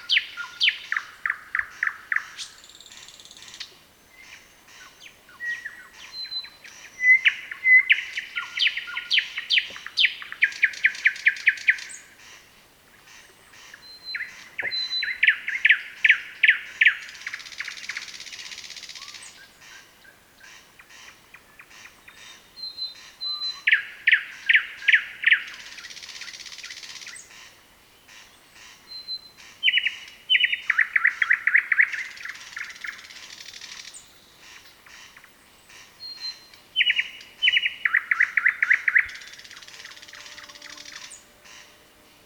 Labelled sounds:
Thrush Nightingale (Luscinia luscinia)
- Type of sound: song